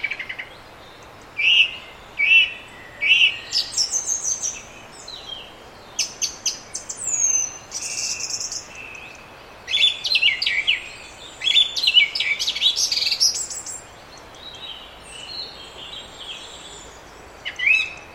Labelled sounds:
Song Thrush (Turdus philomelos)
- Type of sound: song